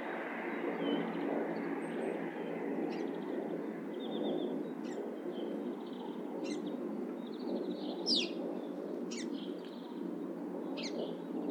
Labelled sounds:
House Sparrow (Passer domesticus)
- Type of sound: call